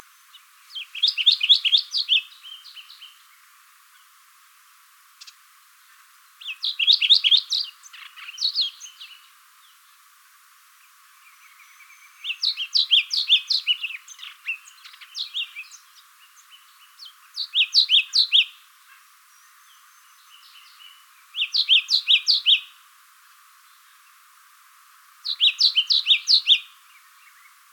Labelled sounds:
Olive Warbler (Peucedramus taeniatus)
- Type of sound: song
- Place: Durango Highway, Durango, Mexico
- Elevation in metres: 2700
- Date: 2005-03-21 08:30
- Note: Variable song of a female-plumaged (first-year male?) bird